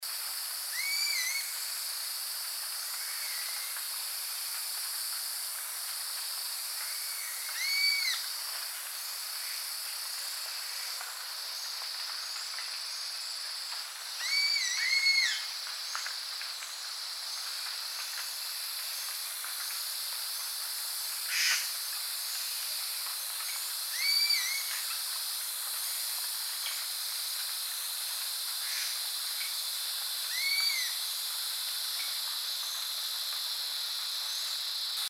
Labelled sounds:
Yellowish Bulbul (Hypsipetes everetti)
- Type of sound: call
- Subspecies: everetti
- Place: Near waterfall trail, Samar National Park, Eastern Visayas, Philippines
- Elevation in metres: 190
- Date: 2020-02-21 10:38